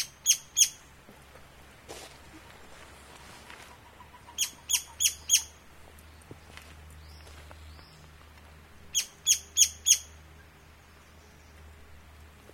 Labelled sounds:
Streak-capped Treehunter (Thripadectes virgaticeps)
- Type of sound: song